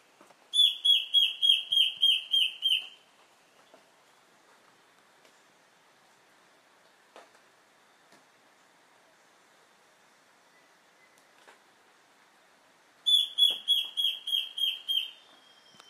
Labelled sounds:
Zeledon's Antbird (Percnostola zeledoni)
- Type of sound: song